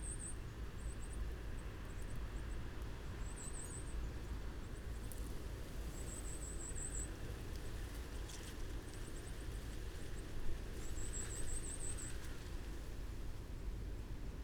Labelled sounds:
Goldcrest (Regulus regulus)
- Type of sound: call